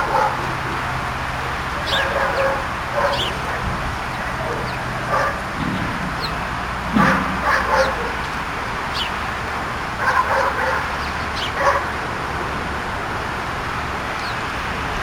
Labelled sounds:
House Sparrow (Passer domesticus)
- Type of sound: call